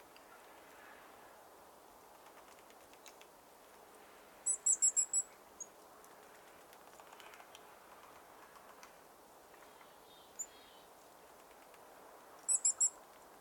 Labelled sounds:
Willow Tit (Poecile montanus)